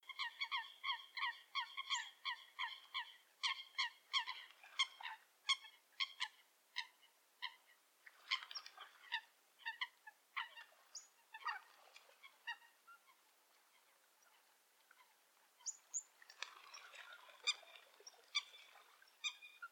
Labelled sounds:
Eurasian Coot (Fulica atra)
- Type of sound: call
- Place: Réserve Nationale de Chasse et de Faune Sauvage du Lac du Der-Chantecoq (near Giffaumont-Champaubert), Marne, Champagne-Ardenne, France
- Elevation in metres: 130
- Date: 2020-01-26 12:00